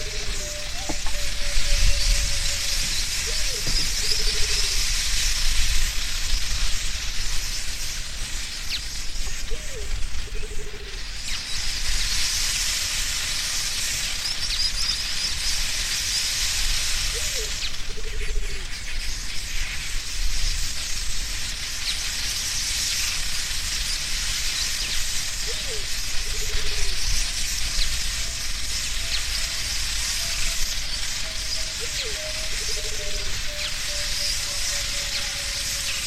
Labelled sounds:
Chestnut Weaver (Ploceus rubiginosus)
- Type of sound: song
- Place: Buffalo Springs and Samburu Reserves, Isiolo, Kenya
- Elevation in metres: 850
- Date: 2015-04-04 11:00
- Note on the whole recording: Flock of more than 80 birds in Acacia tree. Very common throughout the area